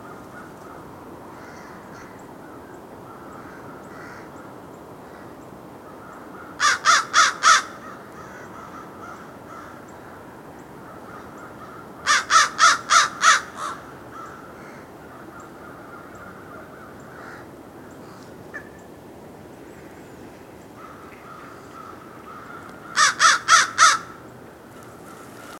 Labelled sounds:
American Crow (Corvus brachyrhynchos)
- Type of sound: call